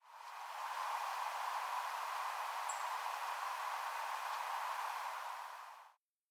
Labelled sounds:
Song Thrush (Turdus philomelos)
- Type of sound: nocturnal flight call
- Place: Stockholm, Stockholm Municipality, Stockholms län, Sweden
- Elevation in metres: 40
- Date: 2020-08-24 22:00